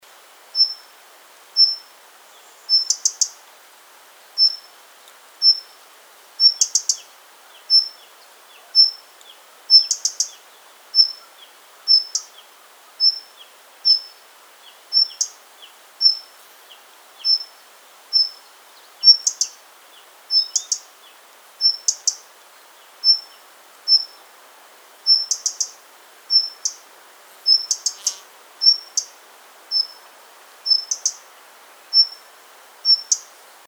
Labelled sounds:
Slaty-blue Flycatcher (Ficedula tricolor)
- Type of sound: call
- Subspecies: diversa
- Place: Wu Yi-Peng, Sichuan, China
- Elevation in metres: 2550
- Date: 2006-04-25 15:00
- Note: Response to playback of XC20109